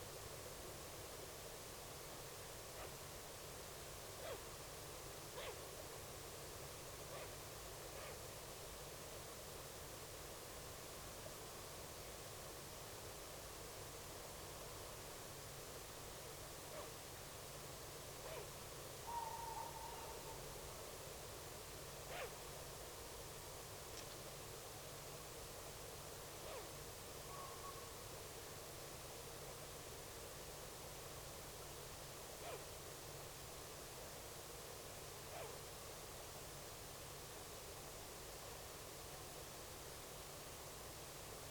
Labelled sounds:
Short-eared Owl (Asio flammeus)
- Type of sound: flight call, nocturnal flight call
- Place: Tjele, Viborg Municipality, Central Denmark Region, Denmark
- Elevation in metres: 10
- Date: 2022-04-12 01:30